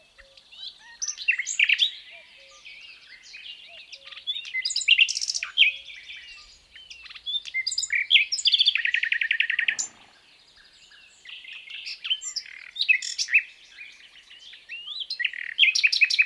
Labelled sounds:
Common Nightingale (Luscinia megarhynchos)
- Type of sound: song